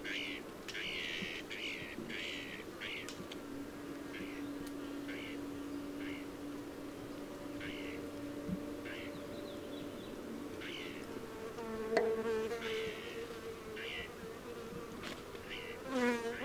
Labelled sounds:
Hooded Grosbeak (Hesperiphona abeillei)
- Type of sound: begging call